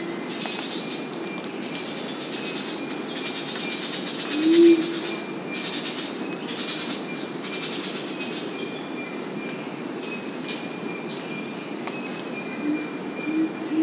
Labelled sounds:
Superb Fruit Dove (Ptilinopus superbus)